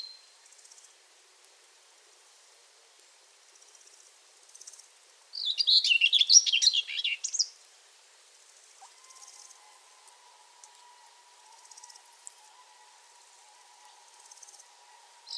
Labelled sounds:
Common Whitethroat (Curruca communis)
- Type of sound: song